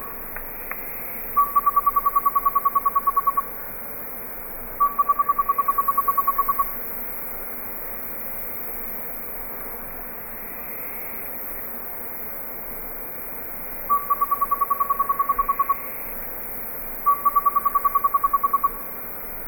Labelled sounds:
Yellow-rumped Tinkerbird (Pogoniulus bilineatus)
- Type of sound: song